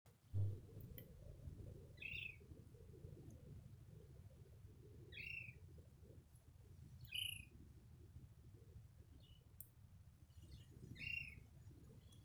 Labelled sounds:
Short-crested Flycatcher (Myiarchus ferox)
- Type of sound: song
- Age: adult
- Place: Trincheira - Ilha Comprida, São Paulo, Brazil
- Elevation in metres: 10
- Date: 2019-10-25 12:00
- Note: Restinga forest. Bird at 2 m from ground